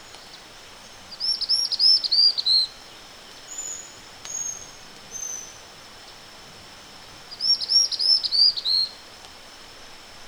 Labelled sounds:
Squamate Antbird (Myrmoderus squamosus)
- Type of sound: song